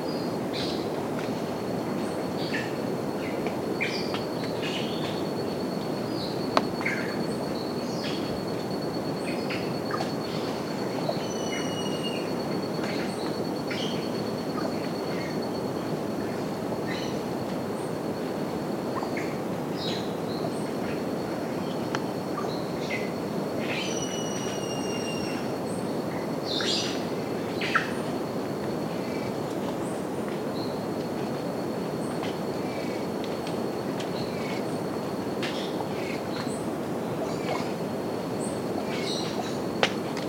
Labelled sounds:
Red-bellied Grackle (Hypopyrrhus pyrohypogaster)